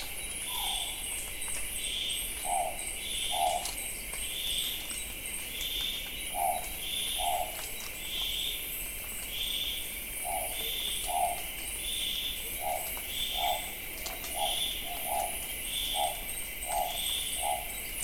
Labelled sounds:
Papuan Boobook (Ninox theomacha)
- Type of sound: song